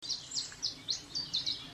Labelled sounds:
Iberian Chiffchaff (Phylloscopus ibericus)
- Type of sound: song
- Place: Paul do Boquilobo, Golegã, Santarém District, Portugal
- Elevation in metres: 20
- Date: 2018-05-19 11:26